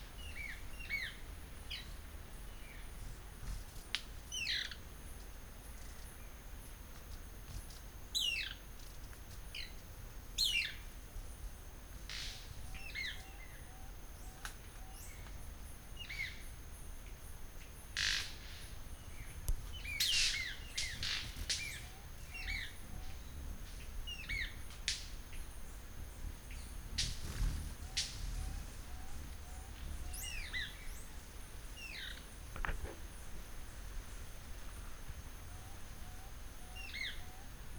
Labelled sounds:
Golden-collared Manakin (Manacus vitellinus)